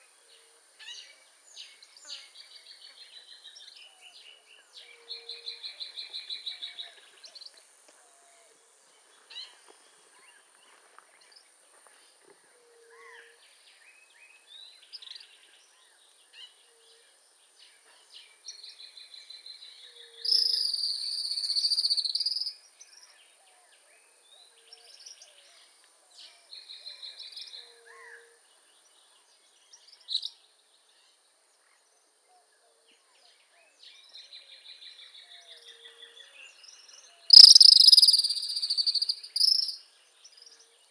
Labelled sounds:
Tropical Kingbird (Tyrannus melancholicus)
- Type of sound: call